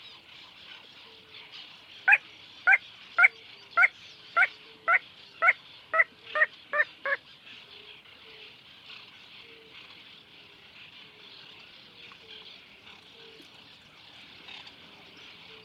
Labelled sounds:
Little Crake (Zapornia parva)
- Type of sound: call